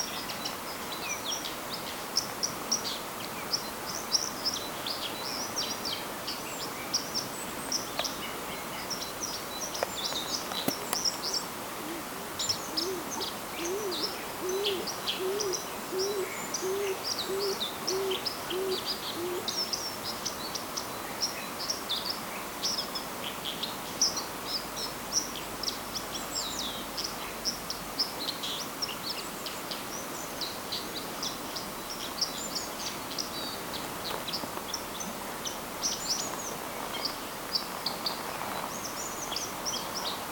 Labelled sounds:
White-throated Dipper (Cinclus cinclus)
- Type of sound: song